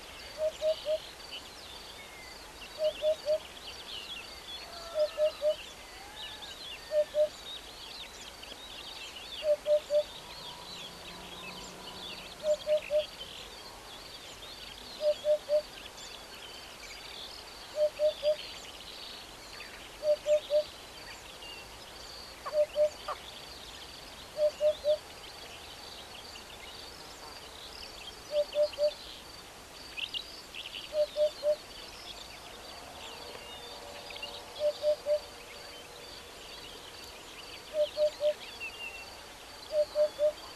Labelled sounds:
Eurasian Hoopoe (Upupa epops)
- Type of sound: song